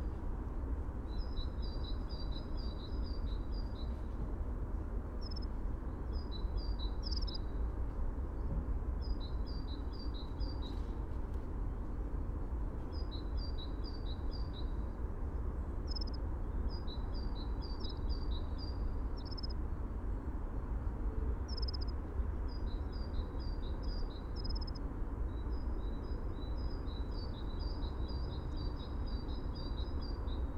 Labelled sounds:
Dunnock (Prunella modularis)